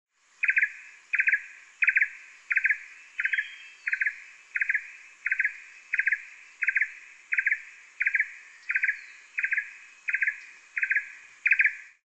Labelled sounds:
Blue-eared Barbet (Psilopogon duvaucelii)
- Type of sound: song
- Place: Deremakot forest reserve, Sabah, Borneo, Malaysia
- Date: 2017-02-07 08:30